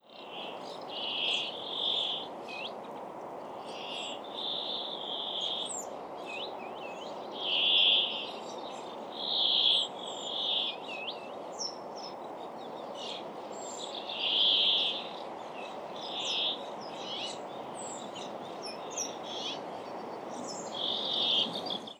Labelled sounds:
Brambling (Fringilla montifringilla)
- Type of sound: call, song
- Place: Baggböle, Umeå, Västerbottens län, Sweden
- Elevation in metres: 10
- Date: 2017-04-26 07:30